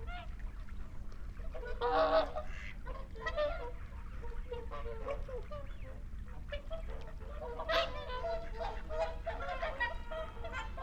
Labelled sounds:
Whooper Swan (Cygnus cygnus)